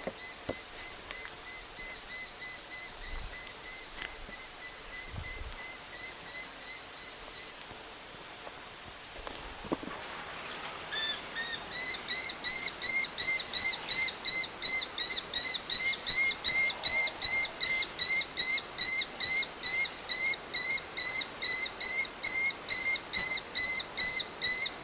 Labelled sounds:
Bat Falcon (Falco rufigularis)
- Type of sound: call